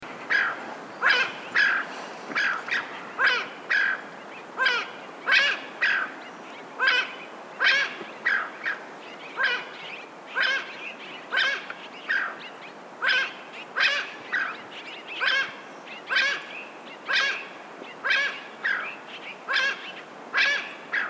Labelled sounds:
Verreaux's Monal-Partridge (Tetraophasis obscurus)
- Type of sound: song
- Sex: male
- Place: below Mengbishan, Sichuan, China
- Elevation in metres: 4100
- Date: 2013-06-01 15:30